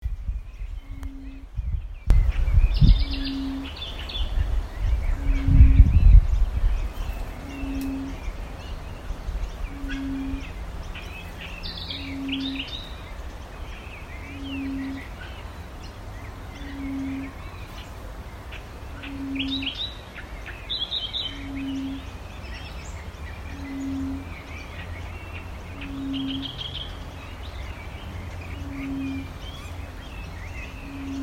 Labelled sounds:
Common Bronzewing (Phaps chalcoptera)
- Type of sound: song
- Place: Happy Valley/Reynella East Wetlands (near Happy Valley), City of Onkaparinga, South Australia, Australia
- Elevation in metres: 110
- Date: 2019-11-09 07:00